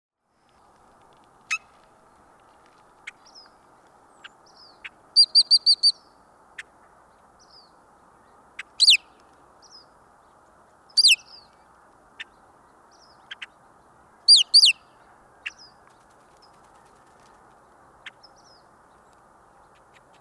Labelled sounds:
Great-tailed Grackle (Quiscalus mexicanus)
- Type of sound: call, song
- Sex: female, male
- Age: adult
- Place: Tijuana River Valley, Sunset Park, San Diego, California, United States
- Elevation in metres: 10
- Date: 2019-10-25 07:32
- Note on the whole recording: single male with three females on telephone pole, females made fainter calls